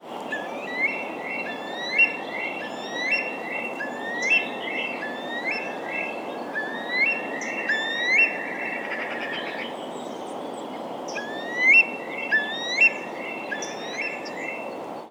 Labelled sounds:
Eurasian Curlew (Numenius arquata)
- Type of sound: alarm call
- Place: Baggböle, Umeå, Västerbottens län, Sweden
- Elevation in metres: 10
- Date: 2017-05-02 07:00